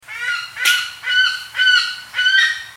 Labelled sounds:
White-bellied Sea Eagle (Haliaeetus leucogaster)
- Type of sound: call
- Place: Pulau Perhentian Kecil, Terengganu, Malaysia
- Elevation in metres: 70
- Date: 2014-07-29 11:08
- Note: Unseen bird calling from the rainforest canopy. White-bellied sea eagles can often be seen soaring or hunting over the water near the headlands of the island. I don't know what the loud click in the recording is caused by